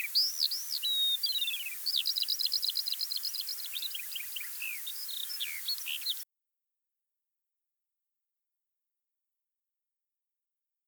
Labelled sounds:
Eurasian Skylark (Alauda arvensis)
- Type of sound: song